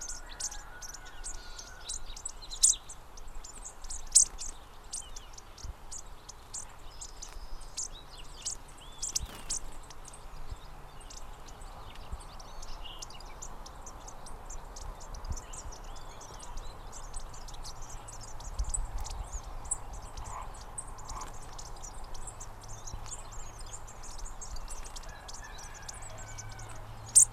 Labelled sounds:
American Bushtit (Psaltriparus minimus)
- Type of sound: call